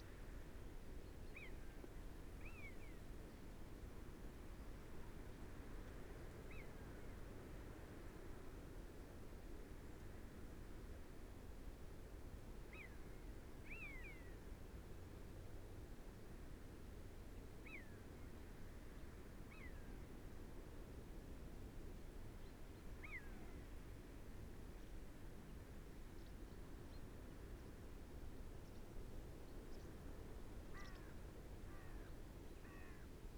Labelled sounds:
Common Buzzard (Buteo buteo)
- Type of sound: call, flight call
- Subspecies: buteo
- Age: adult
- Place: Ryedale District (near West Lutton), North Yorkshire, England, United Kingdom
- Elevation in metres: 100
- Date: 2021-11-21 07:07
- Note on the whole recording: Buzzard call ... not edited ... background noise ... two birds ridge riding at some distance